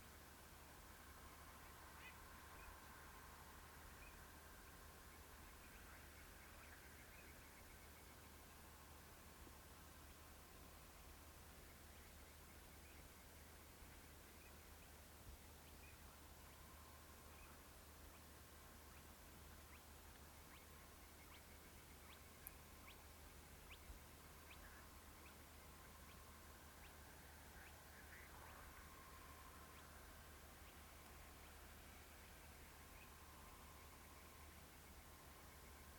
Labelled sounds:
Spotted Crake (Porzana porzana)
- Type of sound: song